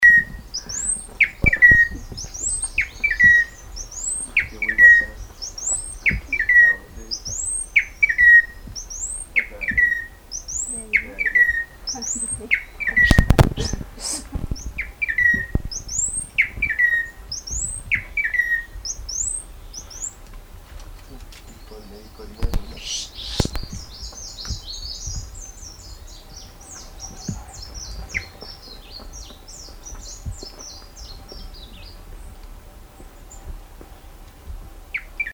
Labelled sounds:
Munchique Wood Wren (Henicorhina negreti)
- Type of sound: song
- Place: Parque Natural Tatama, Colombia
- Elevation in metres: 2400
- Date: 2013-03-26 09:30